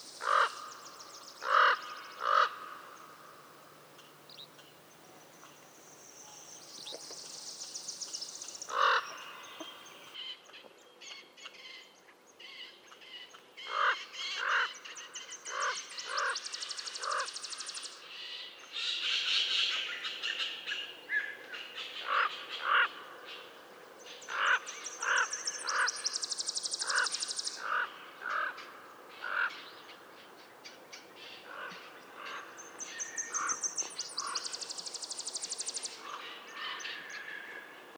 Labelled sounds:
Northern Raven (Corvus corax)
- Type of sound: call